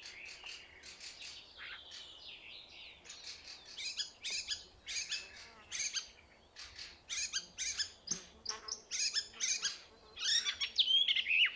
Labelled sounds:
Icterine Warbler (Hippolais icterina)
- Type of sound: song